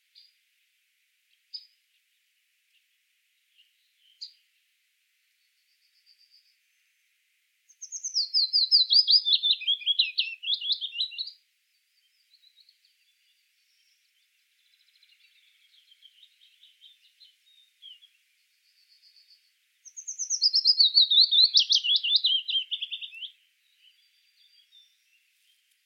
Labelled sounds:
Willow Warbler (Phylloscopus trochilus)
- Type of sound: song